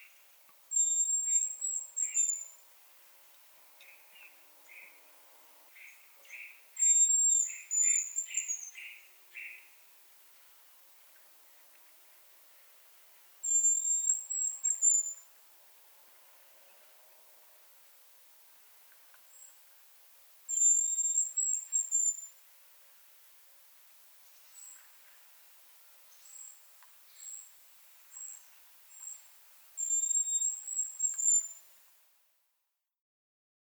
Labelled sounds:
Hazel Grouse (Tetrastes bonasia)
- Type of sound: call